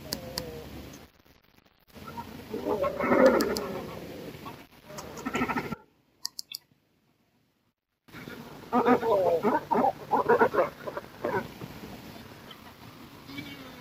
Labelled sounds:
Great Cormorant (Phalacrocorax carbo)
- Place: Gmina Włoszakowice (near Boszkowo-Letnisko), Powiat leszczyński, Wielkopolskie, Poland
- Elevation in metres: 60
- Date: 2022-11-27 10:30